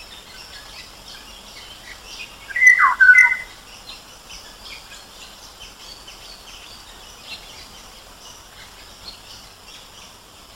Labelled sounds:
Eurasian Golden Oriole (Oriolus oriolus)
- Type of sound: song